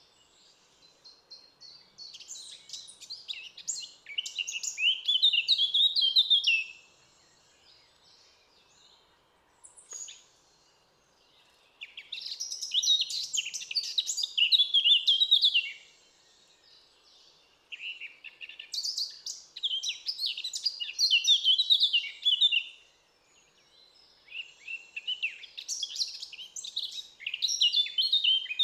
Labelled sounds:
Eurasian Blackcap (Sylvia atricapilla)